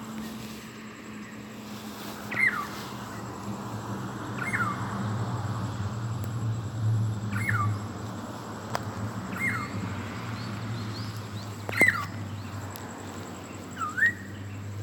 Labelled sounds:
Little Friarbird (Philemon citreogularis)
- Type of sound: dawn song